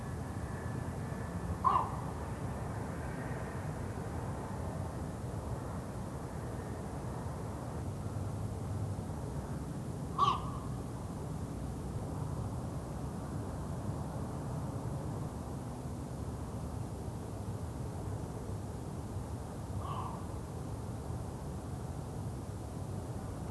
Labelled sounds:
Eurasian Bittern (Botaurus stellaris)
- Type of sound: call, flight call, barking-calls whilst flying over
- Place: Arnhem, Arnhem, Gelderland, Netherlands
- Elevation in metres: 10
- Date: 2015-10-27 00:03